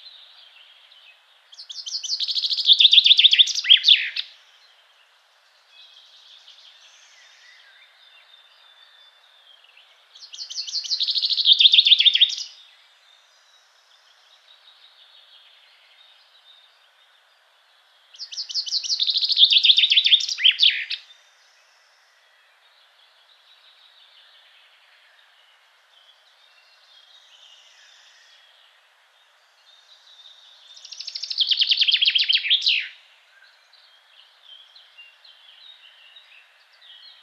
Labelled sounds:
Common Chaffinch (Fringilla coelebs)
- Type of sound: song